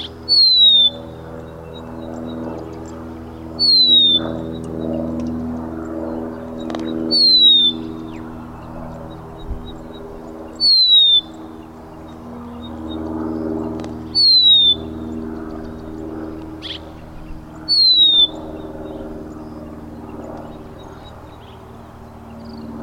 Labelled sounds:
Rufous-naped Lark (Mirafra africana)
- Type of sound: call